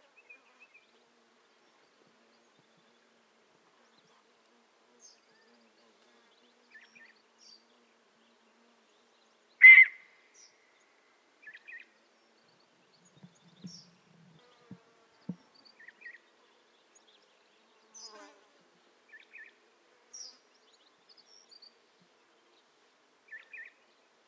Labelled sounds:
Scaled Quail (Callipepla squamata)